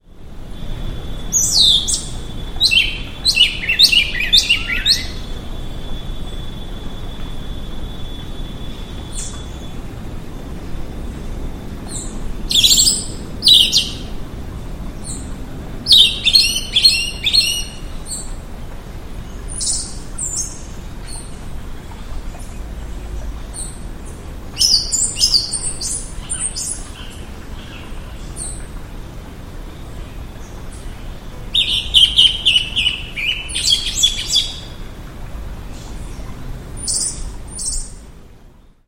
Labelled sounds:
Yellow-legged Thrush (Turdus flavipes)
- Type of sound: song
- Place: Botanic Garden of São Paulo, São Paulo State, Brazil
- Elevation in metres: 700
- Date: 2012-09-03